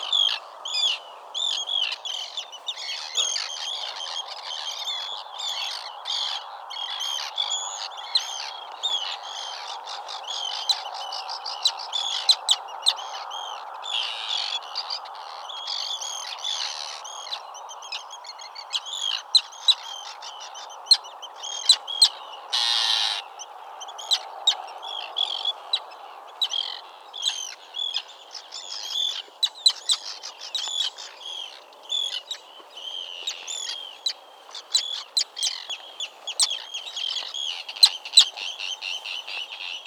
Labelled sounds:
Arctic Tern (Sterna paradisaea)
- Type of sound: alarm call, begging call, call, flight call
- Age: juvenile
- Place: Reykhólar, Westfjords Region, Iceland
- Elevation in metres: 10
- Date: 2018-07-18 23:30